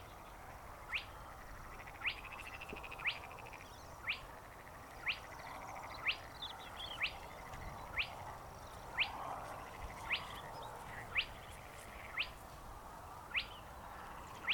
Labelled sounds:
Spotted Crake (Porzana porzana)
- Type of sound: song